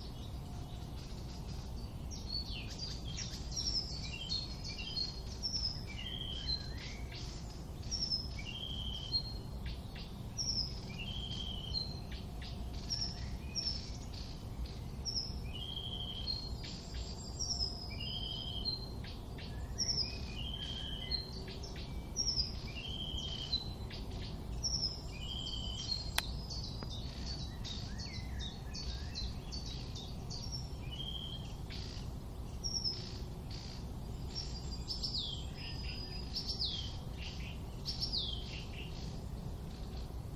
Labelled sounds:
Blyth's Reed Warbler (Acrocephalus dumetorum)